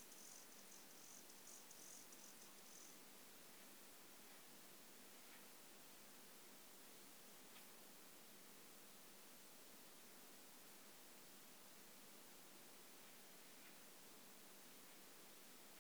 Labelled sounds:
Chorthippus mollis
- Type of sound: calling song